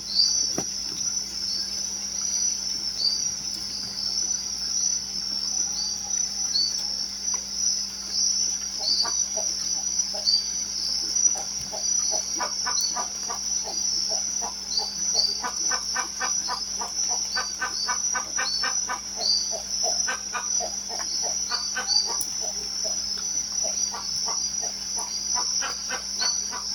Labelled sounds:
Boat-billed Heron (Cochlearius cochlearius)
- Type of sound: song